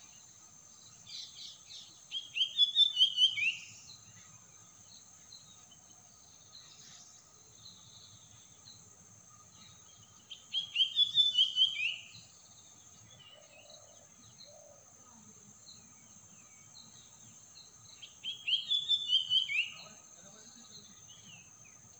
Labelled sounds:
Black-headed Cuckooshrike (Lalage melanoptera)
- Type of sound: call
- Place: Sahyadri Conservation & Research Organization, Shirgaon, India
- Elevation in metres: 60
- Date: 2022-08-17 09:30